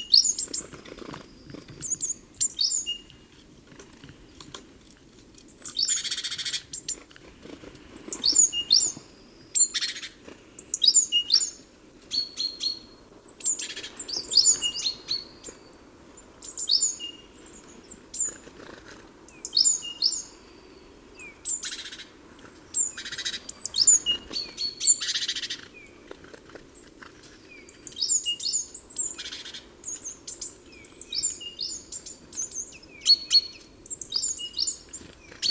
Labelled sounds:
Great Tit (Parus major)
- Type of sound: lekking/play